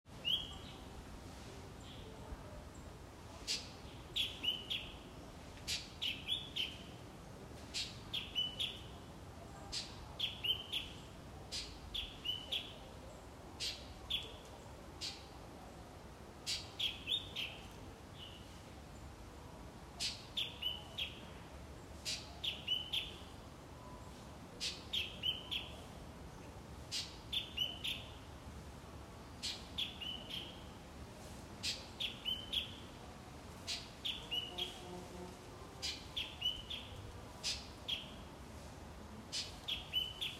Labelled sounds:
Ashy Drongo (Dicrurus leucophaeus)
- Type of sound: song
- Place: Wu Wei Temple, Dali, Yunnan, China
- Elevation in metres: 2300
- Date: 2021-12-30 10:22